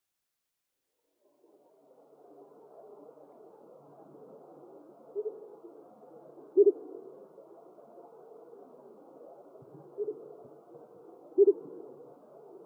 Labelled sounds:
Andean Motmot (Momotus aequatorialis)
- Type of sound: song
- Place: Vereda la Cascada - Cay, Ibagué, Tolima, Colombia
- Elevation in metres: 1600
- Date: 2016-04-06 07:33
- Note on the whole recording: Dos individuos en dueto, separados por alrededor de 100 m. Individuo principal grabado en un árbol a una altura de 2.5 m al borde de la carretera en paisaje rural abierto. Grabación realizada en el marco del Proyecto "Efectos del ruido antropogénico sobre las características vocales en aves urbanas de la ciudad de Ibagué: diagnóstico del ruido y bioindicación", desarrollado por la Universidad de Ibague